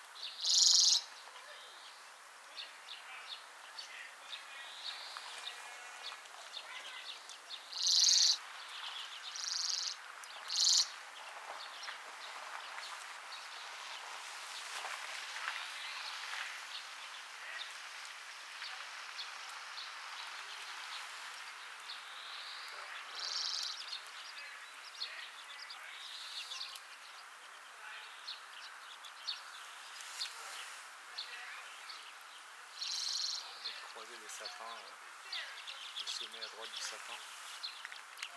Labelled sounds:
Common Redpoll (Acanthis flammea)